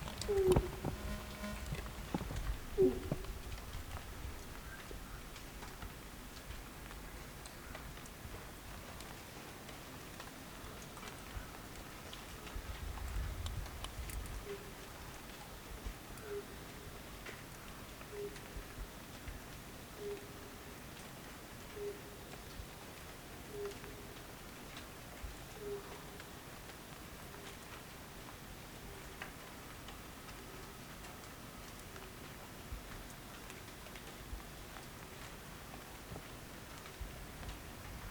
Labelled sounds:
Malayan Night Heron (Gorsachius melanolophus)
- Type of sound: song